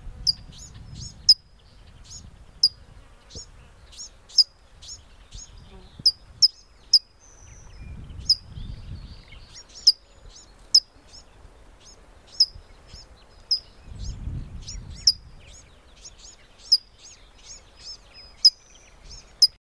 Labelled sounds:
California Towhee (Melozone crissalis)
- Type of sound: call